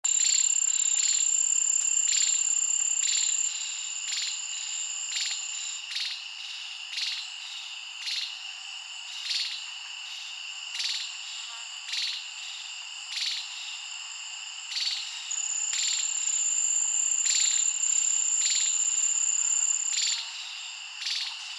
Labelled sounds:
Ferruginous-backed Antbird (Myrmoderus ferrugineus)
- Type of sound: alarm call
- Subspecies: ferrugineus
- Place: Saül, French Guiana
- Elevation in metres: 220
- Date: 2012-05-17 07:00